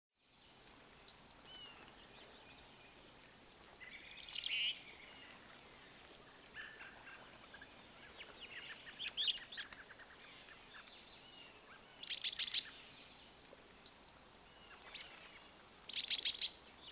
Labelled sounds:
Carolina Chickadee (Poecile carolinensis)
- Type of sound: call, song
- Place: Attwater Prairie Chicken NWR, Colorado County, Texas, United States
- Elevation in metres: 60
- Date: 2018-02-18 09:15